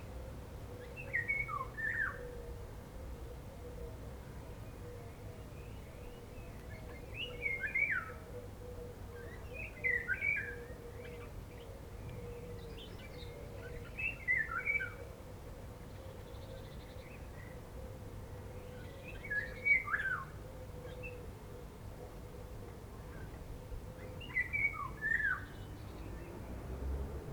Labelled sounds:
Eurasian Golden Oriole (Oriolus oriolus)
- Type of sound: call